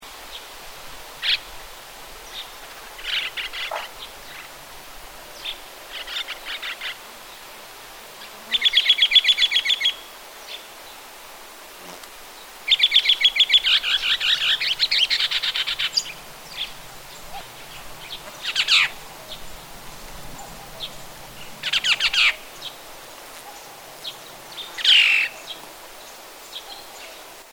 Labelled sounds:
Daurian Starling (Agropsar sturninus)
- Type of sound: call, song
- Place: Arkhara, Arkharinskiy rayon, Amurskaya oblast', Russian Federation
- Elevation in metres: 140
- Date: 2015-05-30 13:30